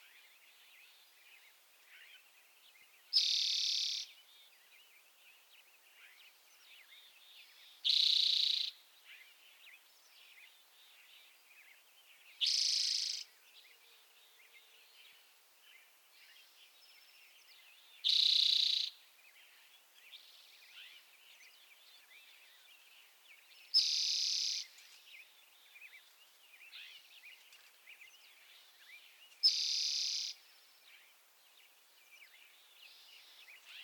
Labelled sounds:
Spotted Towhee (Pipilo maculatus)
- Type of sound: song